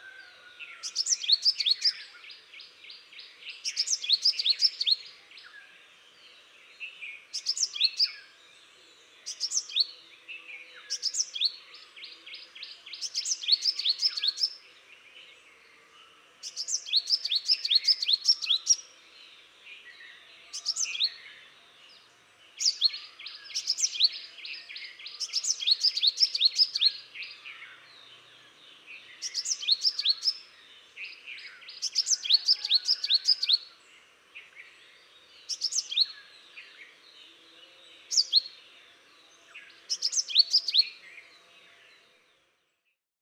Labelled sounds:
Loten's Sunbird (Cinnyris lotenius)
- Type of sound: song